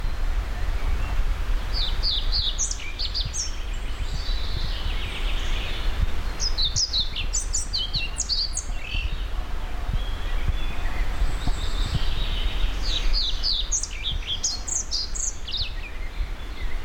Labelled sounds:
European Pied Flycatcher (Ficedula hypoleuca)
- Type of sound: song
- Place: Nassogne, Luxembourg, Wallonie, Belgium
- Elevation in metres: 380
- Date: 2021-05-12 13:00